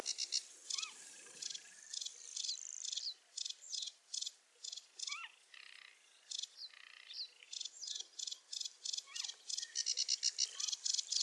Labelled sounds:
Western Marsh Harrier (Circus aeruginosus)
- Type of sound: flight call
- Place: Lawki Swamp, Biebrza NP, Gm. Trzcianne, moniecki, podlaskie, Poland
- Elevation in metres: 100
- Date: 2020-05-22 4:30